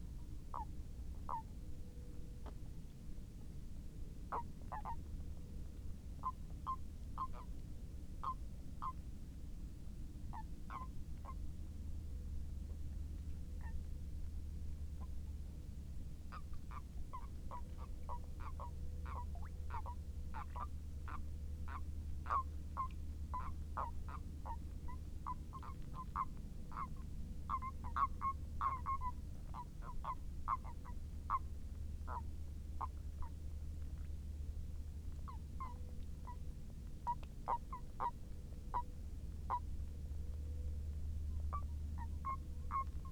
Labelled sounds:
Common Toad (Bufo bufo)
- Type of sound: advertisement call